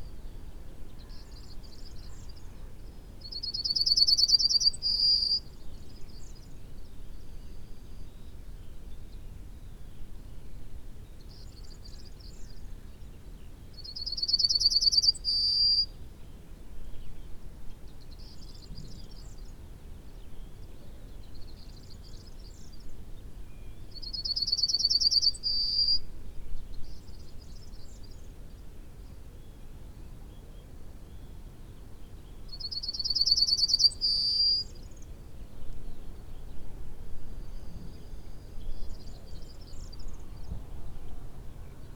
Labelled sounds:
Yellowhammer (Emberiza citrinella)
- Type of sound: song